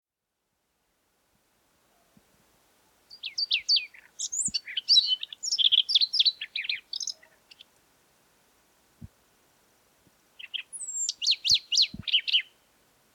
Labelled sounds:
Siberian Rubythroat (Calliope calliope)
- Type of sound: song
- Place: Muraviovka Park, Russian Federation
- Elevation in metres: 120
- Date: 2016-05-21 20:30